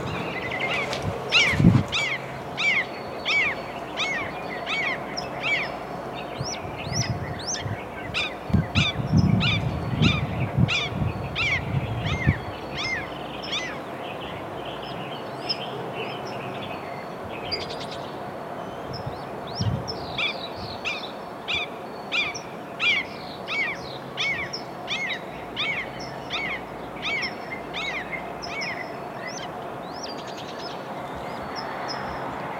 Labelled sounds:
Red-shouldered Hawk (Buteo lineatus)
- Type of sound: call
- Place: East Loma Alta Drive, Altadena, Los Angeles County, California, United States
- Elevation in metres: 460
- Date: 2020-04-14 13:52
- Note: Loud calls while two birds were soaring. The one calling had its talons extended downward. Recorded at a range of roughly 70 meters. Equipment: Sound Devices MixPre3 and a Sennheiser ME67. A loud ground squirrel is also audible